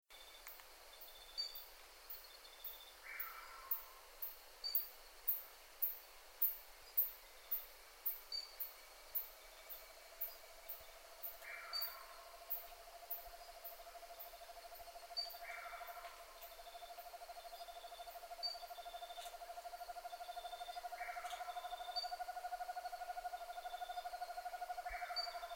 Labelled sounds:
Black-capped Screech Owl (Megascops atricapilla)
- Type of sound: song
- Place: Vale do Selke, Pomerode, Santa Catarina, Brazil
- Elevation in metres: 40
- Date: 2011-10-06 22:30